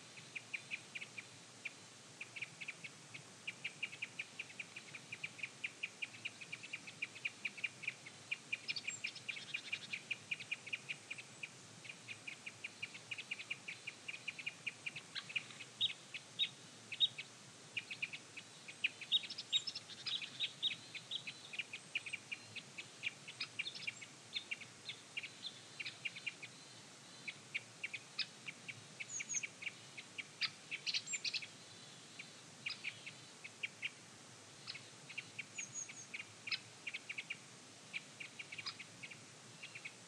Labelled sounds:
Parrot Crossbill (Loxia pytyopsittacus)